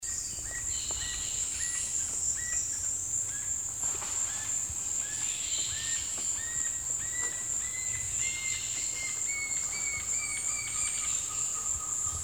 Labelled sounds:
White-chinned Jacamar (Galbula tombacea)
- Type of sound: call, song
- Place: Sacha Lodge, Sucumbios, Ecuador
- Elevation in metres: 250
- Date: 2007-02-14 16:30
- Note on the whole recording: Response to playback from a pair perched over water in palm-dominated 'igapo' habitat along still creek